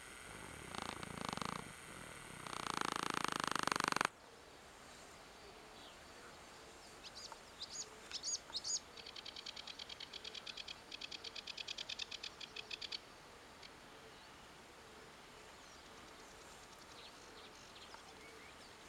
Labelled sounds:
Sedge Warbler (Acrocephalus schoenobaenus)
- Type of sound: song